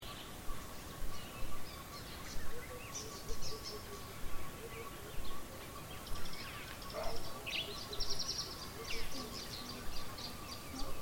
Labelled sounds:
Senegal Coucal (Centropus senegalensis)
- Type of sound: song
- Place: Mbam et Djerem National Park, main forest transect, ecotone savanna-forest, Cameroon
- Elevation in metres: 800
- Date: 2019-03-06 08:00
- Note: At least two males heard on the woodland in the transition between forest and savanna. Recording distance was 15 meters